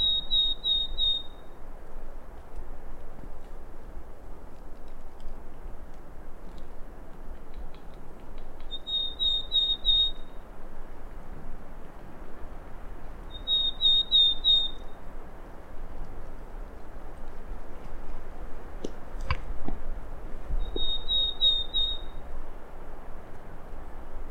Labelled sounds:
Willow Tit (Poecile montanus)
- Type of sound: song